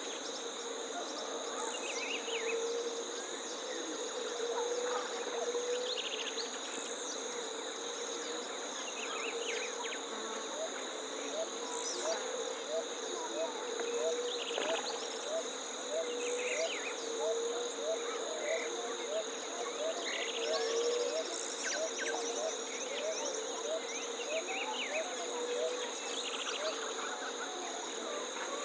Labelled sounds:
Plain-breasted Ground Dove (Columbina minuta)
- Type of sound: song